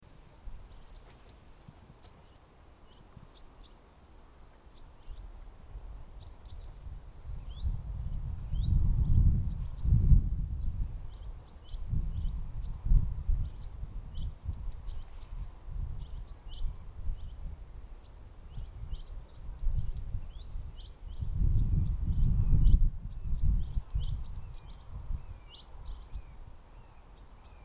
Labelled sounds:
Eurasian Blue Tit (Cyanistes caeruleus)
- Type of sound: song
- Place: Muir of Ord, Highland, Scotland, United Kingdom
- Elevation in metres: 120
- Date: 2014-04-14 18:00
- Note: Blue tit singing or calling in tree beside road in farmland setting as walking past during a sunny evening. Recorded using a Zoom H2n with the wind soc as didn't think there was any breeze unfortunately. Will know next time. No alterations to recording